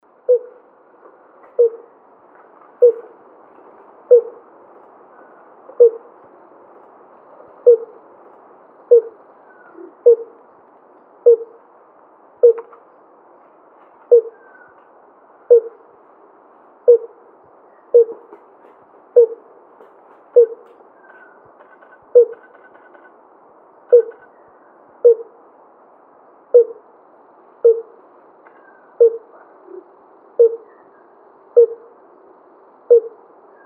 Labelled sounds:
Short-legged Ground Roller (Brachypteracias leptosomus)
- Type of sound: song
- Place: Masoala National Park, Madagascar
- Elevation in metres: 20
- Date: 2012-10-28